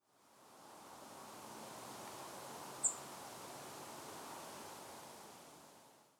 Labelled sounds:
Song Thrush (Turdus philomelos)
- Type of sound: flight call, nocturnal flight call
- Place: Arnhem, Arnhem, Gelderland, Netherlands
- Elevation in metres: 10
- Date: 2018-09-03 04:42